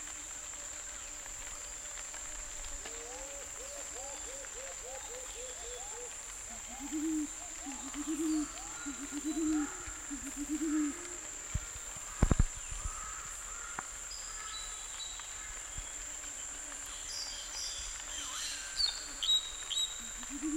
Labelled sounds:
Zoe's Imperial Pigeon (Ducula zoeae)
- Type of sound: song